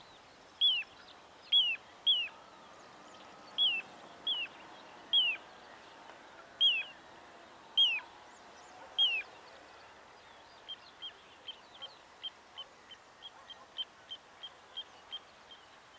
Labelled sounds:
Little Ringed Plover (Charadrius dubius)
- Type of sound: call
- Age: adult
- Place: Lower Tsiknias River E of Skala Kallonis, Greece
- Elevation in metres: 0
- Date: 2023-05-02 09:30
- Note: Beach near mouth of river